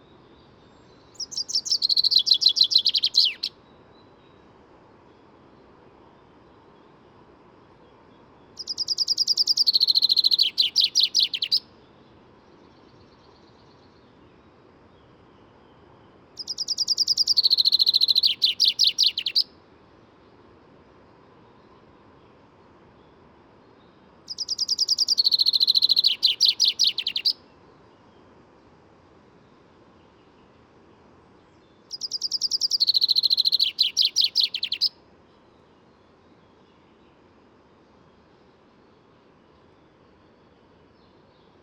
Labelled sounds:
Common Chaffinch (Fringilla coelebs)
- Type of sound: song